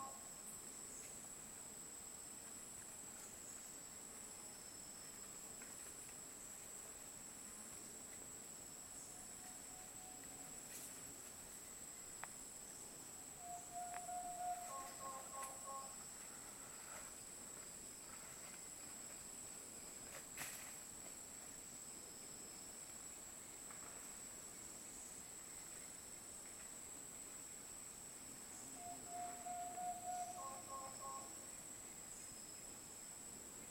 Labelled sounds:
Thrush-like Antpitta (Myrmothera campanisona)
- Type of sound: song